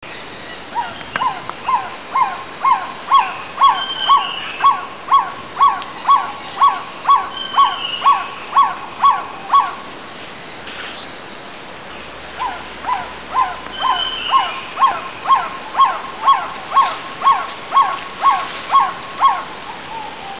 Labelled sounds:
Black-tailed Trogon (Trogon melanurus)
- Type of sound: Song
- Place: Itahuania road - Manu (Madre de Dios), Peru
- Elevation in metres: 450
- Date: 2008-04-21 10:00